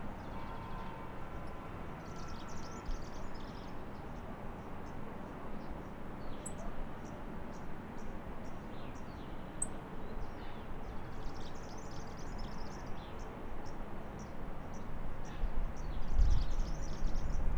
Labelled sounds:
Black Flowerpiercer (Diglossa humeralis)
- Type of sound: song